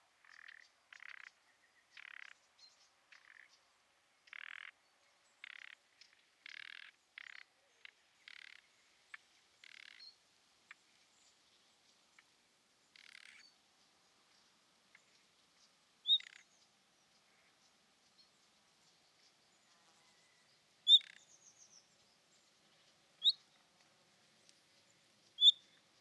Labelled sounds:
Common Nightingale (Luscinia megarhynchos)
- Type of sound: alarm call
- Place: Sainte-Colombe, Côte-d'Or, Bourgogne-Franche-Comté, France
- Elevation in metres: 480
- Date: 2023-08-18 08:00